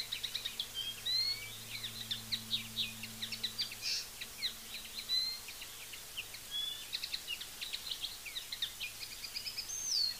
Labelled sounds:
Common Linnet (Linaria cannabina)